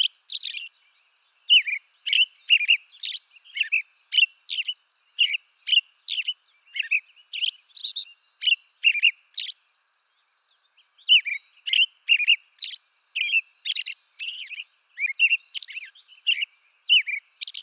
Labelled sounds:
American Robin (Turdus migratorius)
- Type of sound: song